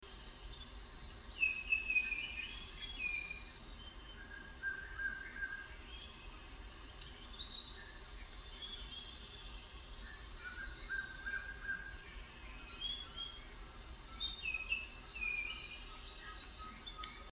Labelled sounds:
Black-capped Becard (Pachyramphus marginatus)
- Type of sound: song
- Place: Reserva Natural La Isla Escondida, Colombia
- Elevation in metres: 850
- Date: 2017-06-19 06:30